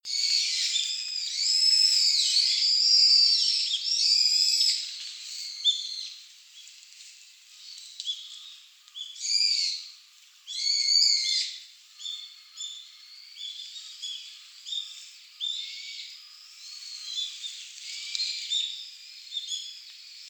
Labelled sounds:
Brown-eared Bulbul (Hypsipetes amaurotis)